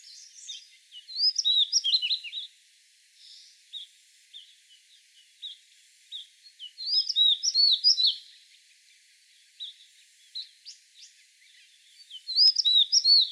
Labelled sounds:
Grey Bush Chat (Saxicola ferreus)
- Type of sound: song